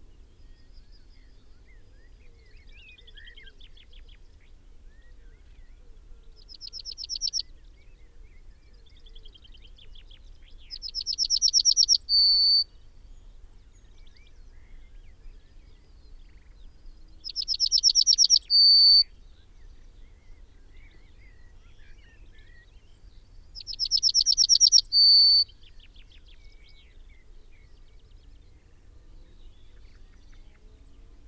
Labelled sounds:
Yellowhammer (Emberiza citrinella)
- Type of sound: song